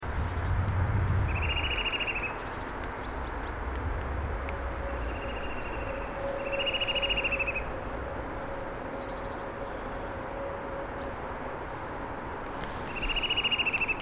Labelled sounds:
Eurasian Nuthatch (Sitta europaea)
- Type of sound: call
- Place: Berlin, Brandenburg Tor, Germany
- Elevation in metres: 30
- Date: 2019-12-23 08:30
- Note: Two birds were calling from either in the bare trees of the park or in flight above them. I only got fleeting glimpses of them